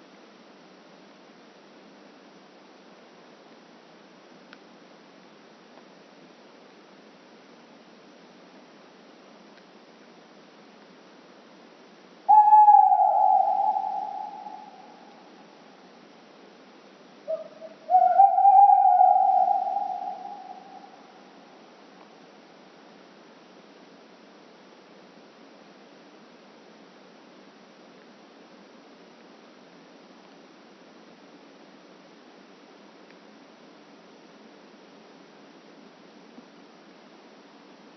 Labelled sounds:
Tawny Owl (Strix aluco)
- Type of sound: song